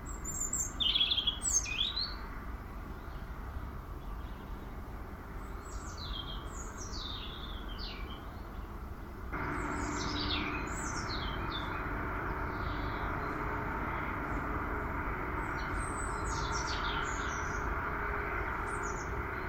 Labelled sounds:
European Robin (Erithacus rubecula)